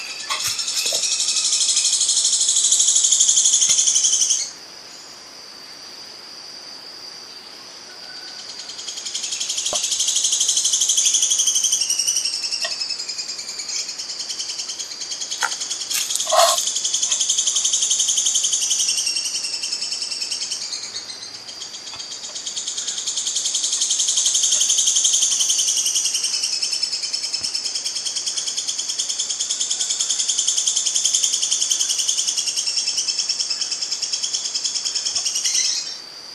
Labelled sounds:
Sharp-tailed Streamcreeper (Lochmias nematura)
- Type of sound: song
- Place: Silvânia, Goiás, Floresta Nacional de Silvânia., Brazil
- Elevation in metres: 950
- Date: 2019-02-02 8:17